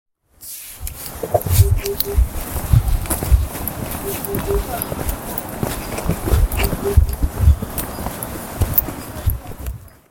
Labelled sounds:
Himalayan Cuckoo (Cuculus saturatus)
- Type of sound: song
- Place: Mamneth, Dara, Srinagar, Kashmir, India
- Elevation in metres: 2500
- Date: 2016-05-14 12:25